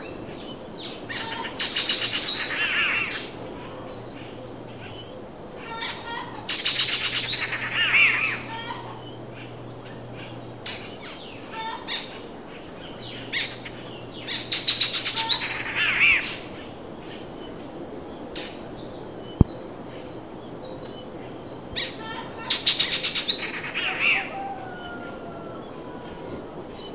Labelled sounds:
Black-headed Saltator (Saltator atriceps)
- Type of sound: call
- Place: Piedra Labrada, Tatahuicapan, Veracruz, Mexico
- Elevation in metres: 130
- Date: 2023-09-03 08:20
- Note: Recorded in the mornig, the birds not seen due were on the tree canopy covered. Common to the birds to come every mornig, sing o call and later fly away